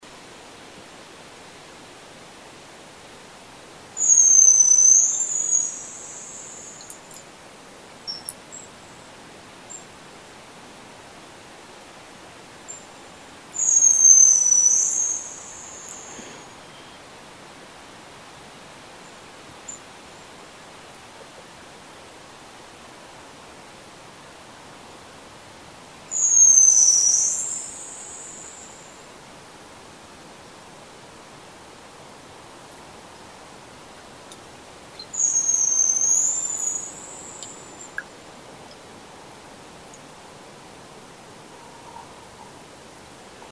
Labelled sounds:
Hazel Grouse (Tetrastes bonasia)
- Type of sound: call
- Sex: female
- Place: Permskiy Rayon, Perm Krai, Russian Federation
- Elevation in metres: 150
- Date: 2018-09-27 14:00